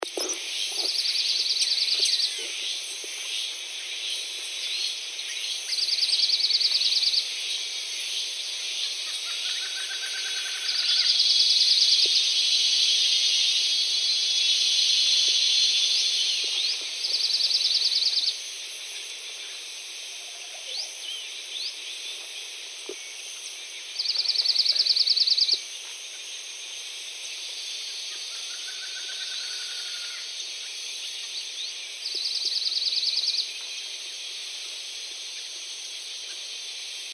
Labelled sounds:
Tooth-billed Wren (Odontorchilus cinereus)
- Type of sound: song
- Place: Pousada Rio Azul, PA, Brazil
- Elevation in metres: 240
- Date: 2007-08-02 09:34
- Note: a pair seen moving with a large canopy flock